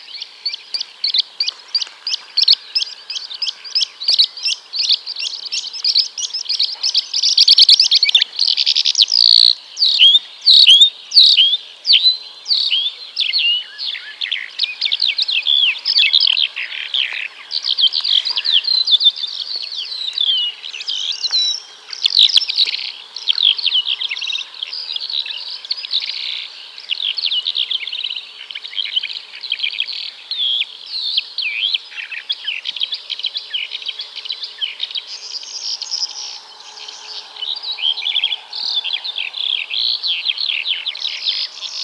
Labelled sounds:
Calandra Lark (Melanocorypha calandra)
- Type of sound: alarm call, call, flight call, imitations, mimicry, song
- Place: Istres, Bouches-du-Rhône, Provence-Alpes-Côte d'Azur, France
- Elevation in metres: 20
- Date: 2018-04-14 09:00
- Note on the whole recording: Many imitations including Meadow Pipit, Tawny Pipit, Richard's Pipit, Crested Lark, Skylark, Greater Short-toed Lark, Yellow Wagtail, White Wagtail, Linnet, Serin, Barn Swallow, European bee-eater, Corn Bunting